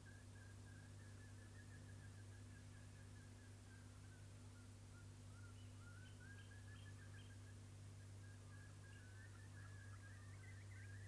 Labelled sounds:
Eurasian Curlew (Numenius arquata)